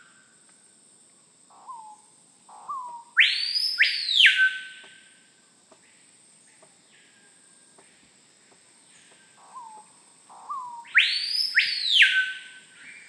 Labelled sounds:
Screaming Piha (Lipaugus vociferans)
- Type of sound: song